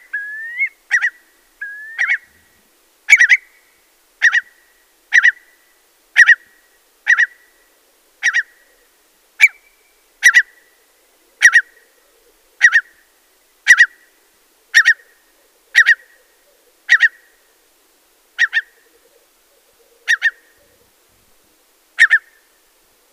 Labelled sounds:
Eurasian Whimbrel (Numenius phaeopus)
- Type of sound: call